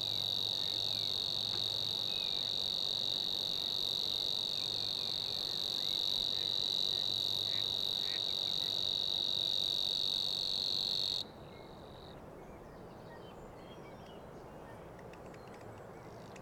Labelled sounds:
Savi's Warbler (Locustella luscinioides)
- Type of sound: song